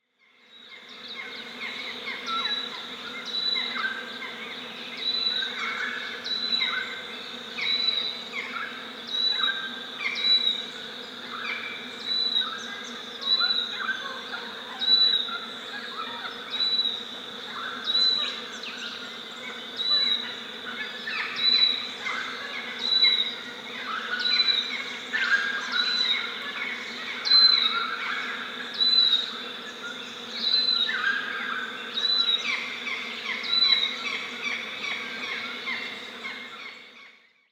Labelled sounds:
Silvereye (Zosterops lateralis)
- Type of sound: call
- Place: Coorongooba campground, Wollemi NP, New South Wales, Australia
- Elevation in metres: 280
- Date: 2019-03-04 08:30